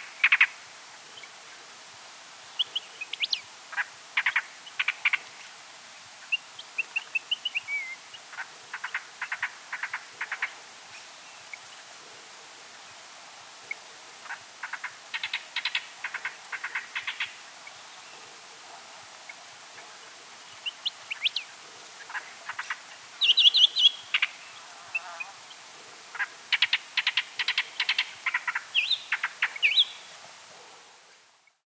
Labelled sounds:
Chilean Mockingbird (Mimus thenca)